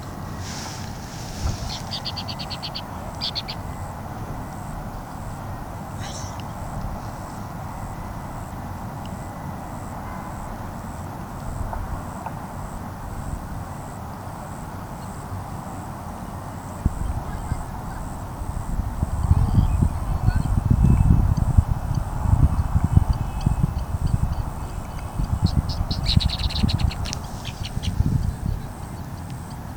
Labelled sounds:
Egyptian Plover (Pluvianus aegyptius)
- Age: adult
- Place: Rumde Area (Near the banks of River Benue) Jimeta, Adamawa, Nigeria
- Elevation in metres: 150
- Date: 2020-11-27 04:00